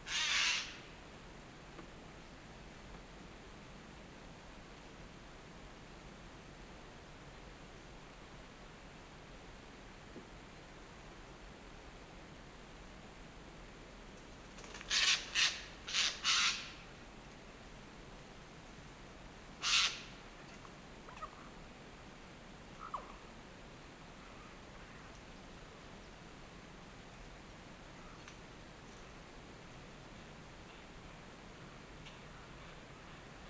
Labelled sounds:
Eurasian Jay (Garrulus glandarius)
- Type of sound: alarm call